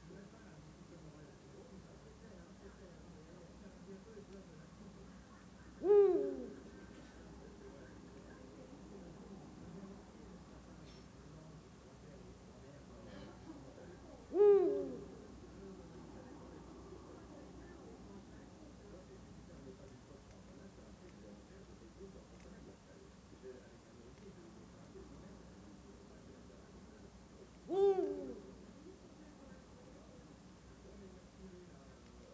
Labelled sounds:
Eurasian Eagle-Owl (Bubo bubo)
- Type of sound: song